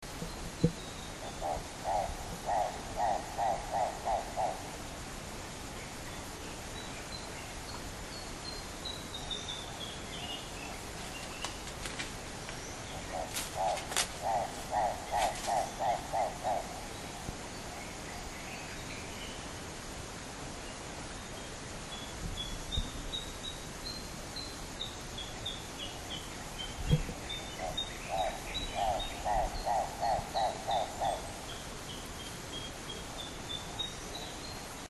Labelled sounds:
Hartlaub's Turaco (Tauraco hartlaubi)
- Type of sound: call
- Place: Mau Forest, Kenya
- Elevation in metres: 2200
- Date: 2011-01-22 10:00